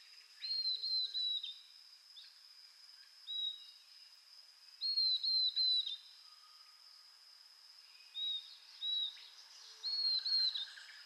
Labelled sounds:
Northern Beardless Tyrannulet (Camptostoma imberbe)
- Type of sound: dawn song